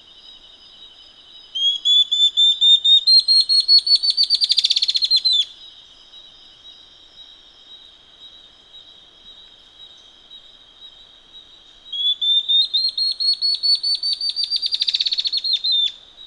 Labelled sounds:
Ocellated Antbird (Phaenostictus mcleannani)
- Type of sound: song